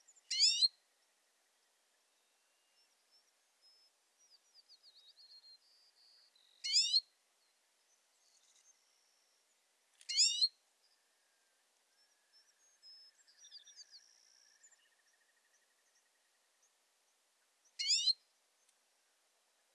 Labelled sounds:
Arctic Redpoll (Acanthis hornemanni)
- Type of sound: call